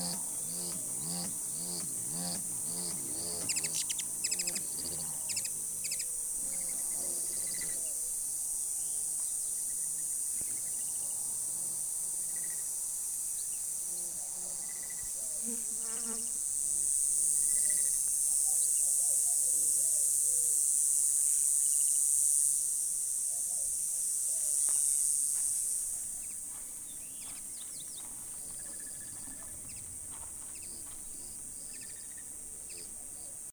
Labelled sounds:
Black-chinned Hummingbird (Archilochus alexandri)
- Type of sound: call